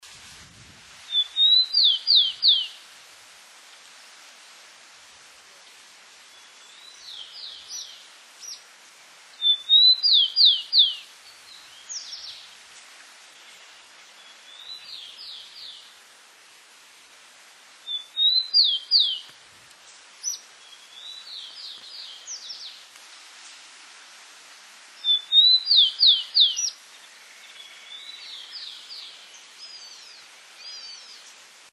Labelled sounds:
Rufous-collared Sparrow (Zonotrichia capensis)
- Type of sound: song
- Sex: male
- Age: adult
- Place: RPPN Brejo, Saloá, Pernambuco, Brazil
- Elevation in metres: 900
- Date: 2009-06-30 05:00